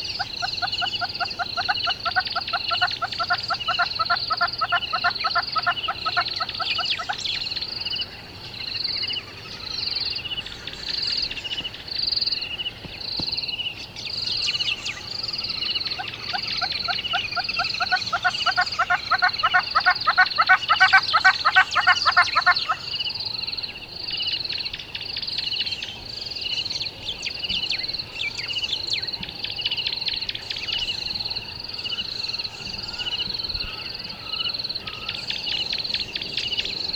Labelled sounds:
Southern Yellow-billed Hornbill (Tockus leucomelas)
- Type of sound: call